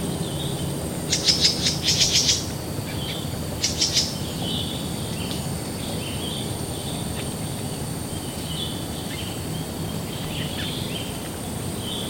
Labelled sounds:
Grey-cheeked Tit-Babbler (Mixornis flavicollis)
- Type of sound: call
- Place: Carita, Kabupaten Pandeglang, Banten, Indonesia
- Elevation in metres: 10
- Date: 2015-05-15 11:00
- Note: Small group of birds calling while foraging in a small tree, much like a warbler